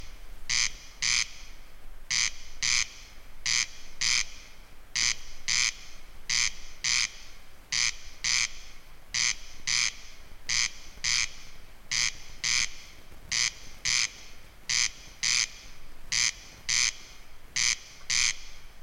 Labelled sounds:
Corn Crake (Crex crex)
- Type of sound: song
- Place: Gmina Komańcza, sanocki, Województwo podkarpackie, Poland
- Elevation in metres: 420
- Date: 2018-05-29 23:30